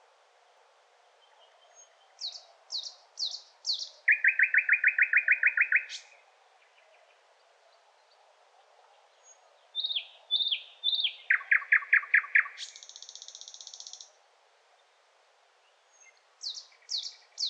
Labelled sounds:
Thrush Nightingale (Luscinia luscinia)
- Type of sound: song
- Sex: male
- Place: Lelystad, Lelystad, Flevoland, Netherlands
- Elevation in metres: 0
- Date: 2022-05-25 00:55
- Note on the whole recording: bird completely loose at 00:55 a.m